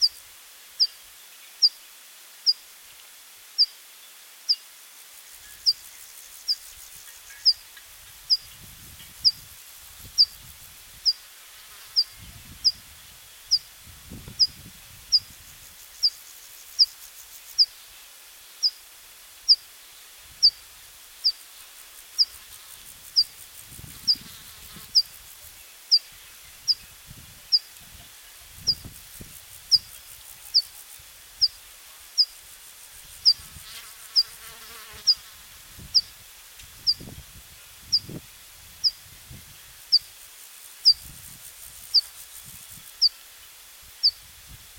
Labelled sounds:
Tree Pipit (Anthus trivialis)
- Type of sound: call